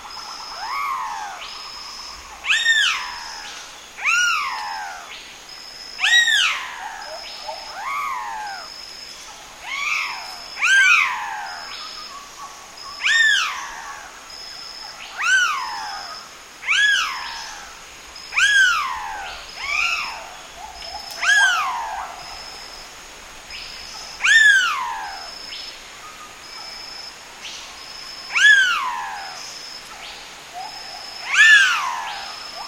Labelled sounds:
Banded Broadbill (Eurylaimus javanicus)
- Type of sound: call